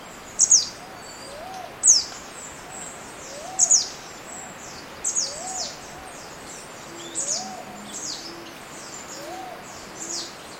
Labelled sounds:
Warbling White-eye (Zosterops japonicus)
- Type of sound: call
- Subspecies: montanus
- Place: Gunung Mahawu, Minahasa, North Sulawesi, Indonesia
- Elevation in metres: 1300
- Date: 2013-09-25 09:00